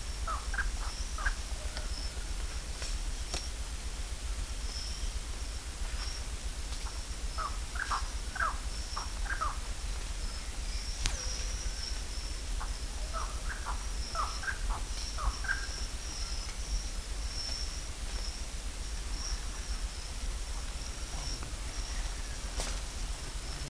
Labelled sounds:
Manu Antbird (Cercomacra manu)
- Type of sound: song